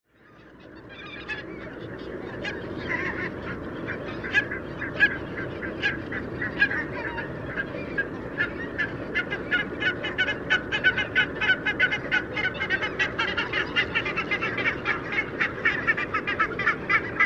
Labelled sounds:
Barnacle Goose (Branta leucopsis)
- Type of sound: call
- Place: Gellener Polder, Elsfleth, Wesermarsch, Niedersachsen, Germany
- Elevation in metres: 0
- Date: 2011-12-21 15:40
- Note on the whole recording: calls of birds in aggressive interaction. birds part of a resting flock of about 1500 barnacle geese and about 2000 greater white fronted geese. Recording equipment: Telinga pro7 stereo dat mic, Sounddevices 702